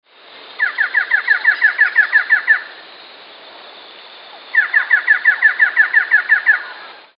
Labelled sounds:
Variable Antshrike (Thamnophilus caerulescens)
- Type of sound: song
- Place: PN Chaco, Chaco, Argentina
- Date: 1998-08-22